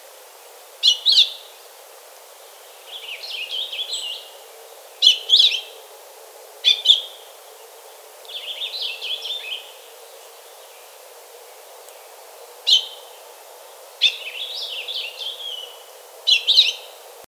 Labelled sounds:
Purple Finch (Haemorhous purpureus)